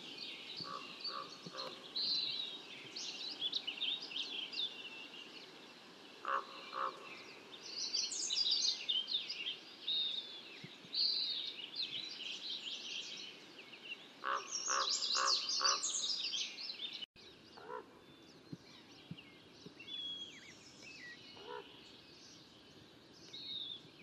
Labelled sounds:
Northern Raven (Corvus corax)
- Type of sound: call